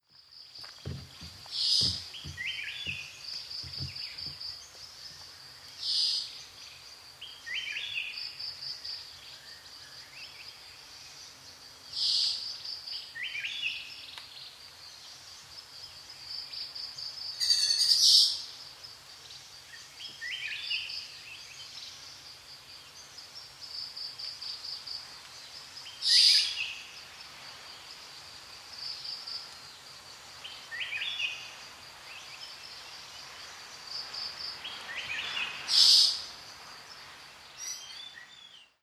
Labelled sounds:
Blue Whistling Thrush (Myophonus caeruleus)
- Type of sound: call
- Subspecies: eugenei
- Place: Khammouane Province, Laos
- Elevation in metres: 220
- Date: 2019-05-12 08:00